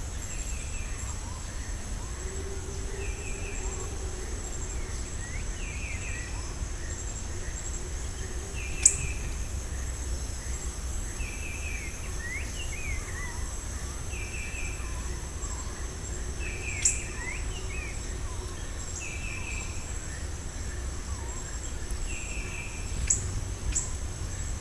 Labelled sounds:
Slate-colored Grosbeak (Saltator grossus)